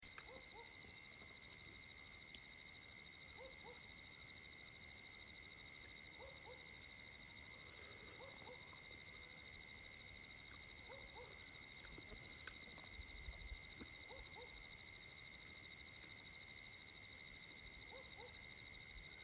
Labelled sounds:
Barking Owl (Ninox connivens)
- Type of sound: song
- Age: adult
- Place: Sweetwater Lake, Lakefield NP, Queensland, Australia
- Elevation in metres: 20
- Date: 2022-09-26 19:00
- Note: A bird calling from trees near Saltwater Creek